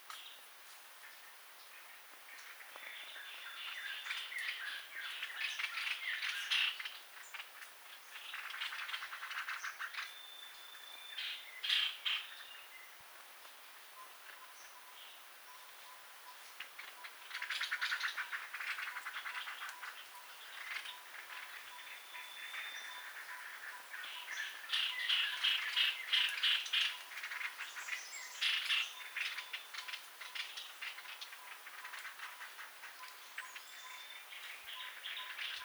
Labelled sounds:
Placid Greenbul (Phyllastrephus placidus)
- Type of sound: call